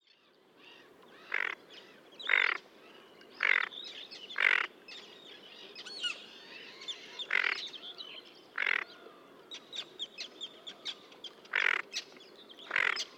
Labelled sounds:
Tufted Duck (Aythya fuligula)
- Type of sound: call
- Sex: female
- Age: adult
- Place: Robertsfors Ö, Robertsfors Municipality, Västerbottens län, Sweden
- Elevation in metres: 0
- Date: 2022-07-10 07:30